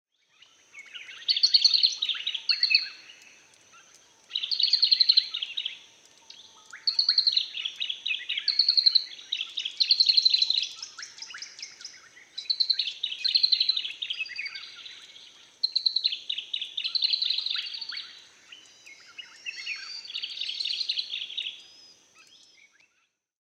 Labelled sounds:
Bar-throated Apalis (Apalis thoracica)
- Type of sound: duet, song
- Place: Makhado Local Municipality (near Louis Trichardt), Vhembe District Municipality, Limpopo, South Africa
- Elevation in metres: 1100
- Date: 2023-09-02 16:00